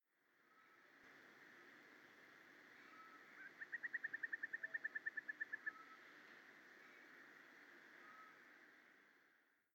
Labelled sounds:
Common Cuckoo (Cuculus canorus)
- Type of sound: nocturnal flight call
- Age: adult
- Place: Baix Camp (near Riudecols), Tarragona, Catalunya, Spain
- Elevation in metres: 320
- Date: 2020-04-08 21:30